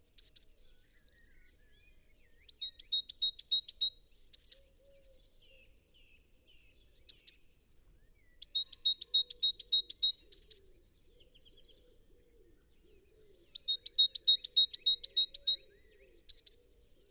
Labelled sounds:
Eurasian Blue Tit (Cyanistes caeruleus)
- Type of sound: song